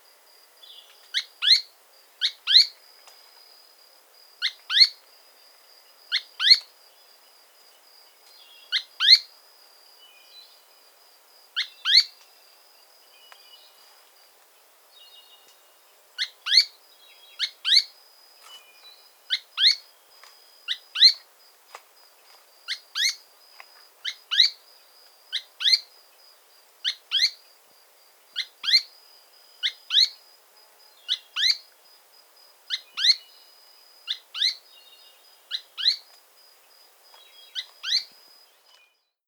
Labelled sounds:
Azara's Spinetail (Synallaxis azarae)
- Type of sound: song
- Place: RNA Arrierito Anqioqueño, Anorí, Antioquia, Colombia
- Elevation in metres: 1600
- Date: 2020-03-10 13:00